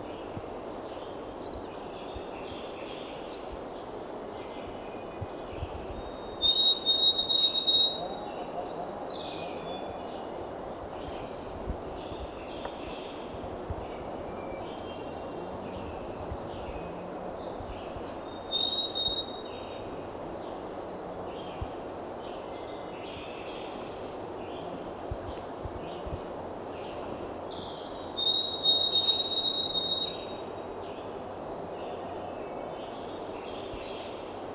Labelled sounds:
White-throated Sparrow (Zonotrichia albicollis)
- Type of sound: song